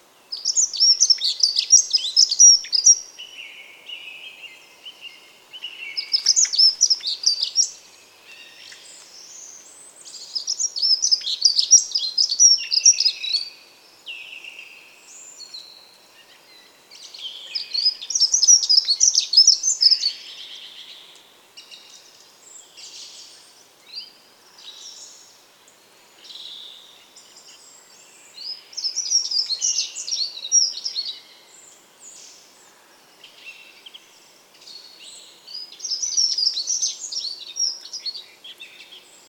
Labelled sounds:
Dunnock (Prunella modularis)
- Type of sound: song